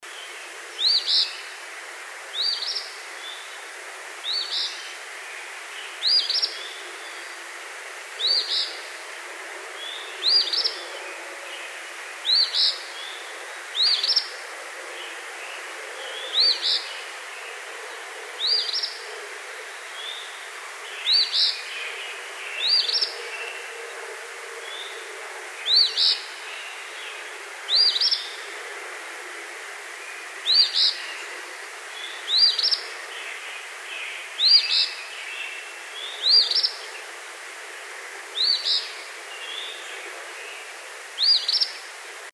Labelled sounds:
Eastern Phoebe (Sayornis phoebe)
- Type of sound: song
- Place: Elsen's Hill, DuPage County, Illinois, United States
- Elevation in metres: 240
- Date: 2016-04-20 17:53